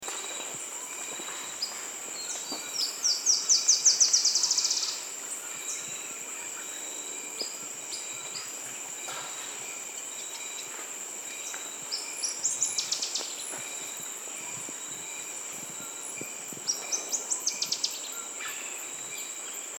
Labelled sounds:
Chestnut-shouldered Antwren (Euchrepomis humeralis)
- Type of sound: song
- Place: Road Northwest of Atalaya, Junín, Peru
- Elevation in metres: 800
- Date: 2013-09-27 16:54